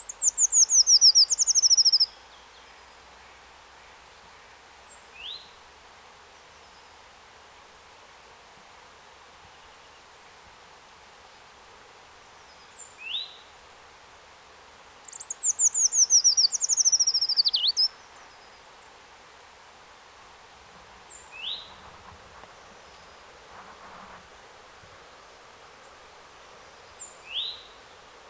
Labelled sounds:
Eurasian Treecreeper (Certhia familiaris)
- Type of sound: song